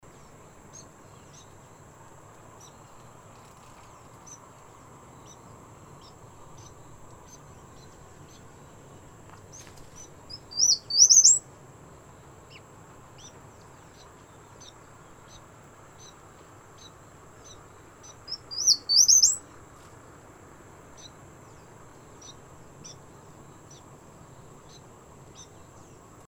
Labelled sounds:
Isthmian Wren (Cantorchilus elutus)
- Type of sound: call, song
- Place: Las Lajas Beach, Chiriqui, Panama
- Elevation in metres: 10
- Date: 2016-09-16 08:30
- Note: Probably a pair in thick undergrowth